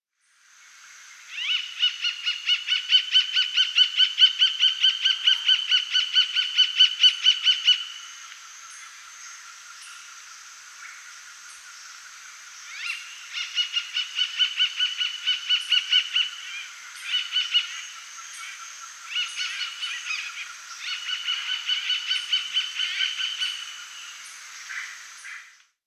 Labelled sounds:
Roadside Hawk (Rupornis magnirostris)
- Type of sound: call
- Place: Pantiacolla Lodge, Madre de Dios, Peru
- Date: 2009-07-29 09:00
- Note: ID certainty 100%. (Archiv. tape 546 side A track 102 seq. A)